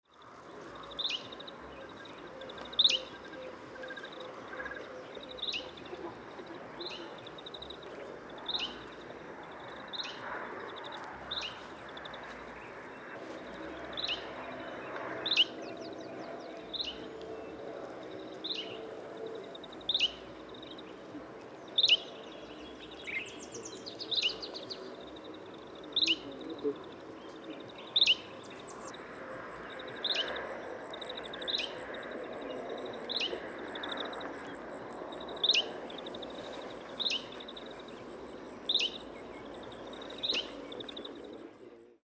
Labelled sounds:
Singing Cisticola (Cisticola cantans)
- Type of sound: song
- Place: Shai Hills RR, Ghana
- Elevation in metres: 50
- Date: 2017-11-03 08:31